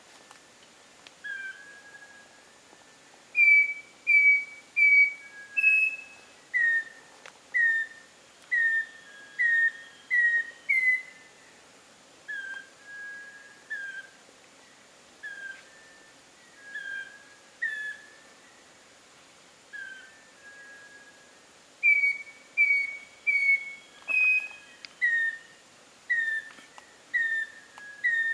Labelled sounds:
Southern Nightingale-Wren (Microcerculus marginatus)
- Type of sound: song
- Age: adult
- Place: Feliz Natal, Fazenda Bahia, Mato Grosso, Brazil
- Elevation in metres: 360
- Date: 2023-02-22 11:40
- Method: in the hand